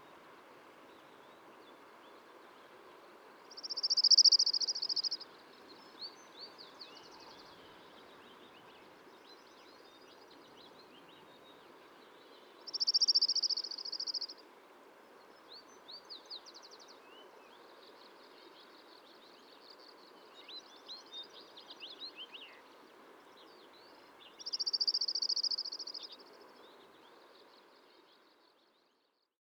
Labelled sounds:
Orange-crowned Warbler (Leiothlypis celata)
- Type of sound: song